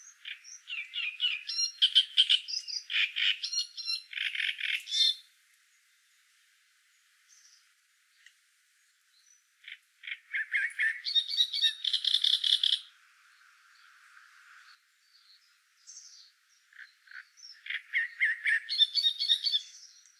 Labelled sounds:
Great Reed Warbler (Acrocephalus arundinaceus)
- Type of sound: song
- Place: Loosdrecht, Wijdemeren, Noord-Holland, Netherlands
- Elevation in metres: 0
- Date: 2014-05-17 17:09